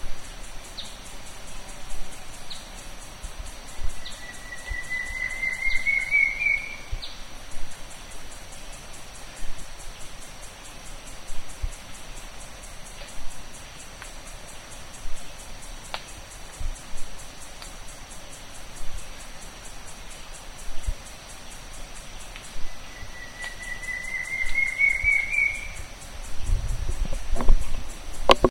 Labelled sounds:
Speckle-breasted Antpitta (Cryptopezus nattereri)
- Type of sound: song